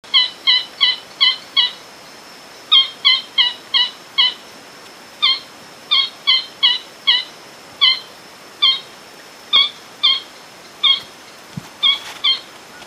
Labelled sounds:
Pale-bellied Tyrant-Manakin (Neopelma pallescens)
- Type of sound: alarm call
- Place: Porto Franco, Maranhão Ecopousada Brasil, Brazil
- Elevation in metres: 280
- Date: 2018-07-11 7:56